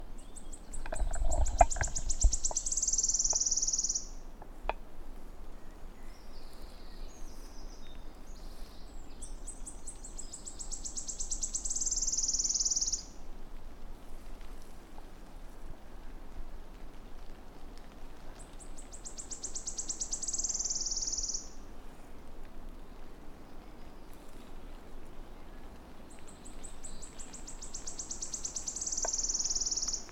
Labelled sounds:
Wood Warbler (Phylloscopus sibilatrix)
- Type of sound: song
- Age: adult
- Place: Croneybyrne Wood, Ireland
- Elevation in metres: 180
- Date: 2021-06-05 09:00